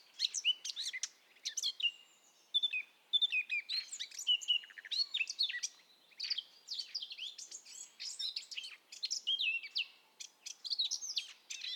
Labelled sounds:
Eurasian Blackcap (Sylvia atricapilla)
- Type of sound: call, song
- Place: Stora Holmsjön, Borlänge, Sweden
- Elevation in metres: 110
- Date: 2020-05-09 05:38
- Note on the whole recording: A group of birds moving around in the treetops, suddenly one started to sing while the others continued with very quiet calls